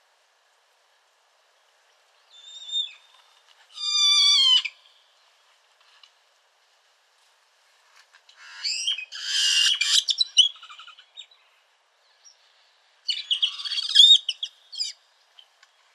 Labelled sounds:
Great-tailed Grackle (Quiscalus mexicanus)